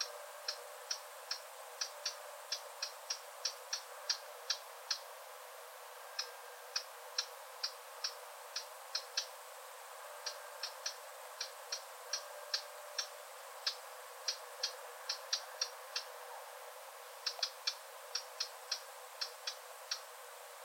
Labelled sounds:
Eurasian Blackcap (Sylvia atricapilla)
- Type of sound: alarm call